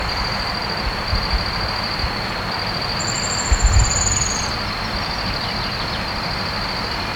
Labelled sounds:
Ocellated Piculet (Picumnus dorbignyanus)
- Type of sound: song
- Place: Samaipata (1500 m asl), Bolivia
- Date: 2001-11-17
- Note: Certainty: 90%. single song. Habitat: Dry forest, Scrub. Ref: CR02A717